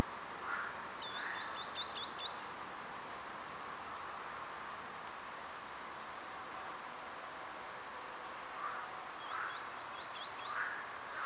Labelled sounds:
Green Sandpiper (Tringa ochropus)
- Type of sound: flight call
- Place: Maarn, Utrechtse Heuvelrug, Utrecht, Netherlands
- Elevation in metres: 10
- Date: 2018-06-05 03:00